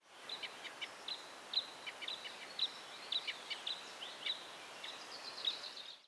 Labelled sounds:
Red Crossbill (Loxia curvirostra)
- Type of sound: flight call
- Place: Selgise, Peipsiääre Parish, Tartu maakond, Estonia
- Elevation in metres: 100
- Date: 2021-06-06 08:30